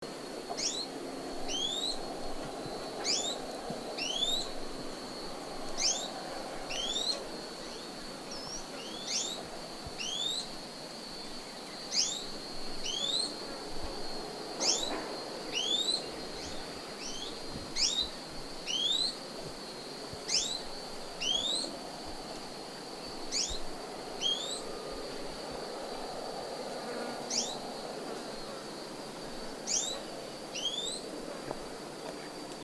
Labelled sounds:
Ochre-cheeked Spinetail (Synallaxis scutata)
- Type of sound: call
- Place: Alagoinhas, Bahia, Brazil
- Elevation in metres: 150
- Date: 2014-03-20 08:30
- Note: FCF 0827 - Fonoteca Casa da Floresta